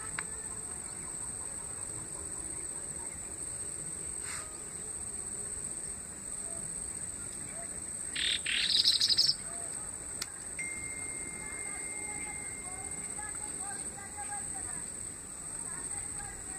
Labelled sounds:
Chestnut-capped Babbler (Timalia pileata)
- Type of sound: call